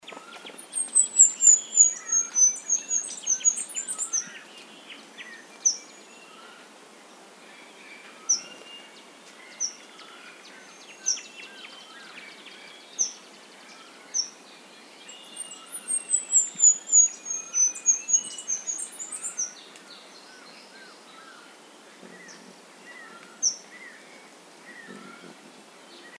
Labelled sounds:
Golden-eyed Flowerpiercer (Diglossa glauca)
- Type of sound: song
- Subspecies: glauca
- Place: ACP Abra Patricia-Alto Nieva, San Martín, Peru
- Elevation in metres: 2030
- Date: 2008-05-18 06:44
- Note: The White-faced Nunbird in the background is somebody doing playback